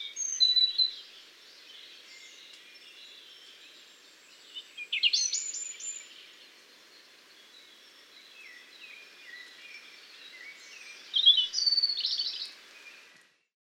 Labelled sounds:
European Robin (Erithacus rubecula)
- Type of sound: song